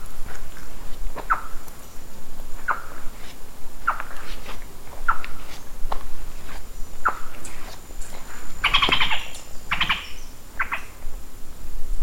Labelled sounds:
Mountain Trogon (Trogon mexicanus)
- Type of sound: alarm call
- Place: Concordia Municipality, Sinaloa, Mexico
- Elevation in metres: 2200
- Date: 2019-09-29 09:00
- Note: Alarmed call note repeated up until alarm cackle. Audio amplified